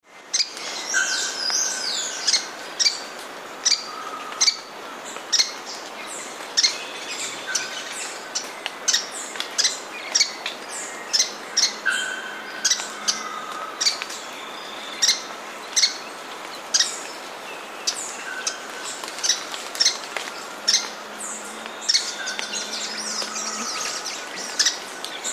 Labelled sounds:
Oustalet's Tyrannulet (Phylloscartes oustaleti)
- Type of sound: call
- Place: Intervales State Park. Carmo road, Brazil
- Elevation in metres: 900
- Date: 2013-11-18 07:30